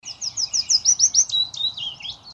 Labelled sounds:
Willow Warbler (Phylloscopus trochilus)
- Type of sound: song
- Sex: male
- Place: Aalsmeer, Aalsmeer, North Holland, Netherlands
- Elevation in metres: 0
- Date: 2023-04-22 13:00
- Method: in the hand